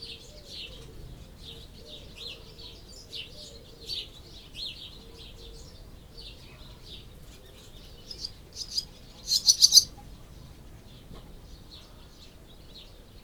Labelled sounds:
Barn Swallow (Hirundo rustica)
- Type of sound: call